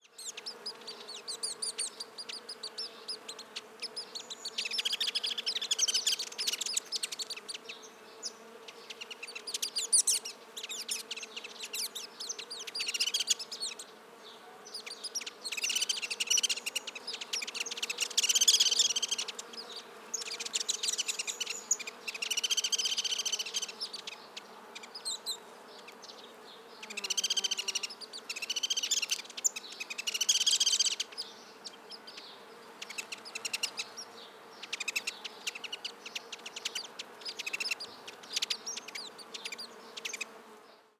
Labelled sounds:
Reunion Olive White-eye (Zosterops olivaceus)
- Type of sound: begging call, call
- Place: Cilaos, Arrondissement of Saint-Pierre, France
- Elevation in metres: 1200
- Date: 2017-09-28 13:45